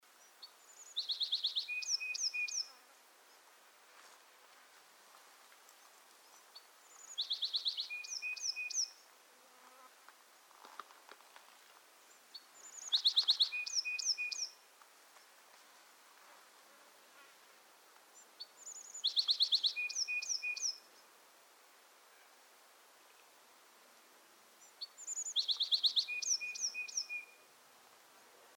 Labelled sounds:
Bewick's Wren (Thryomanes bewickii)
- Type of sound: call, song
- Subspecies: eremophilus
- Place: Haiwee Pass, Inyo, California, United States
- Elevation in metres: 2200
- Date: 2000-06-15 11:30
- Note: individual No 3 recorded on this date; in pinyons